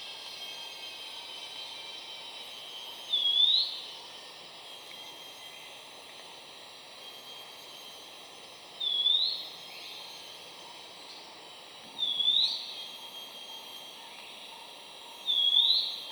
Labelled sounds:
Bornean Black-capped Babbler (Pellorneum capistratoides)
- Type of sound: song